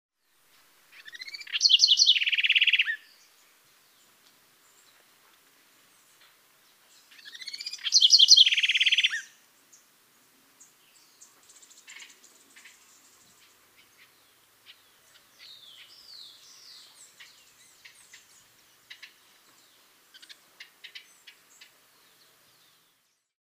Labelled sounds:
House Wren (Troglodytes aedon)
- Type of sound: call, song
- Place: San Antonio area, Perija, Cesar, Colombia
- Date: 2021-11-09 13:30